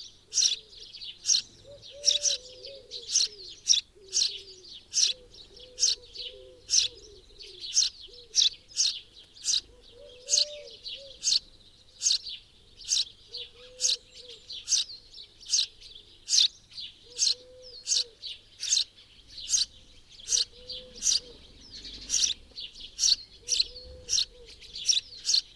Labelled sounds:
Eurasian Tree Sparrow (Passer montanus)
- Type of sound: call